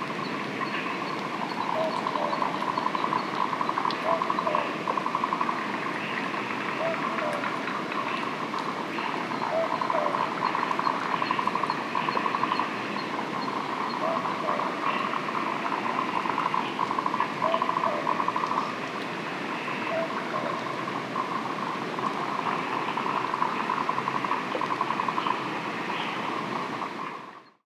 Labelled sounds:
Blue Mountains Tree Frog (Ranoidea citropa)
- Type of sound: advertisement call